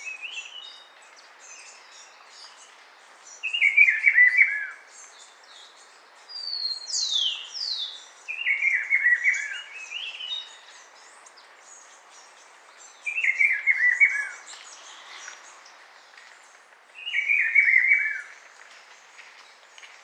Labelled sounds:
Black-billed Peppershrike (Cyclarhis nigrirostris)
- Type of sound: song